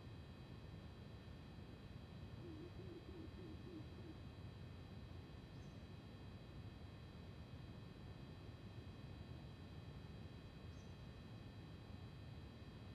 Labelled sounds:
Spectacled Imperial Pigeon (Ducula perspicillata)
- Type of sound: song